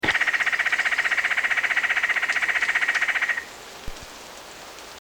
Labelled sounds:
Red-fronted Coua (Coua reynaudii)
- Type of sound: call
- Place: Ranomafana National Park, Madagascar
- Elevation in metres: 950
- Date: 1993-10-21
- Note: Previously published on AVoCet as AV10324. Certainty: 100%. ID determined by: seen. Response to playback. GPS: Google Earth